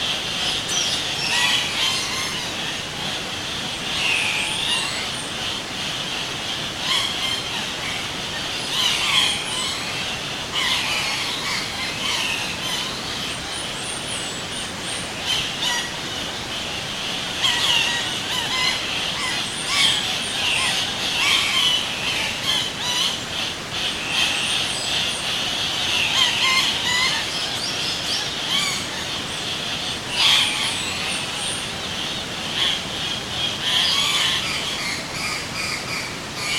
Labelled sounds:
Andean Cock-of-the-rock (Rupicola peruvianus)